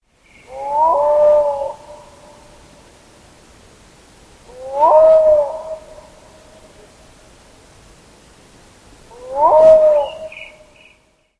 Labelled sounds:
Black-throated Loon (Gavia arctica)
- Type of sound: alarm call
- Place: Appuljärvi, Vehmaa, Vakka-Suomi, Finland
- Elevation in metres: 30
- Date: 2005-07-02 07:00